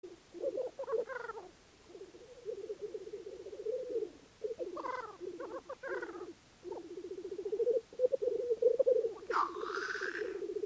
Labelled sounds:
Black Grouse (Lyrurus tetrix)
- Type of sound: call, song
- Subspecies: tetrix
- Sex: male
- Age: adult
- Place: Severnyi, Gorod Cheboksary, Chuvashia Republic, Russian Federation
- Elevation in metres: 100
- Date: 2023-04-21 19:30
- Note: evening talk at sunset